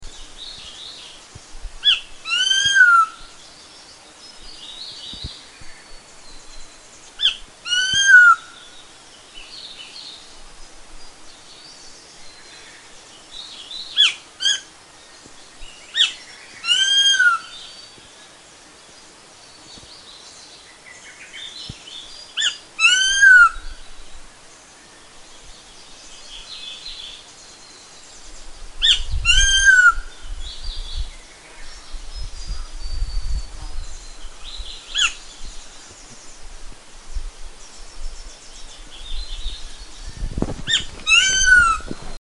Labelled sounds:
Spotted Laughingthrush (Ianthocincla ocellata)
- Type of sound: song
- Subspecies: artemisiae
- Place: Leshan Shi, Sichuan Sheng, China
- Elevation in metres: 1900
- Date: 2013-06-17 17:00